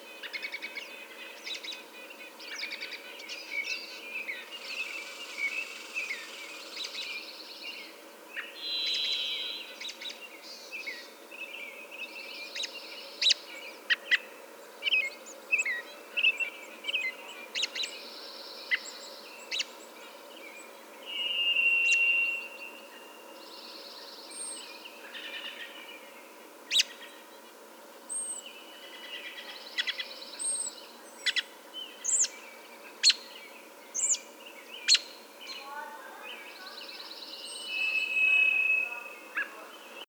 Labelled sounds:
Varied Thrush (Ixoreus naevius)
- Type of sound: song